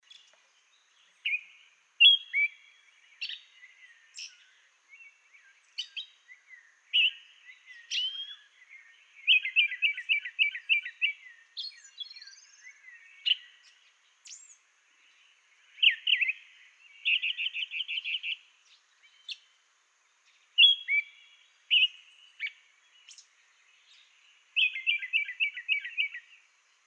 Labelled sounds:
Black Thrush (Turdus infuscatus)
- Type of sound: song
- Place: Campamento El Triunfo, Chiapas, Mexico
- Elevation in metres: 1900
- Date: 2015-03-24 17:55
- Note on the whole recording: singing from a high, favorite perch on the clearing edge, a bird I have recorded before, including this afternoon, that I am calling No 1; sub-adult male, soft parts bright like adult, but mostly brown with a blacker head